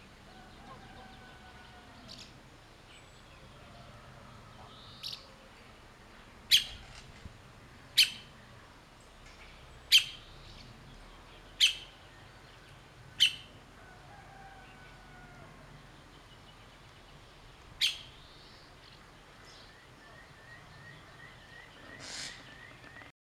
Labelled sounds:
Syrian Woodpecker (Dendrocopos syriacus)
- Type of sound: call